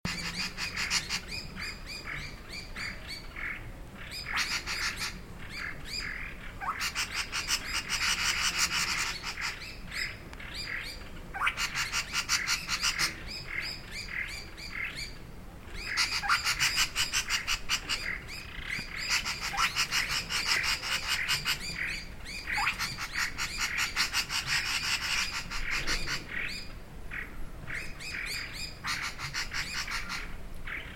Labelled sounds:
Rusty-cheeked Scimitar Babbler (Pomatorhinus erythrogenys)
- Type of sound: Contact calls, call
- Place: Sarahan, Shimla, Himachal Pradesh, India
- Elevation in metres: 2200
- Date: 2012-12-10 18:00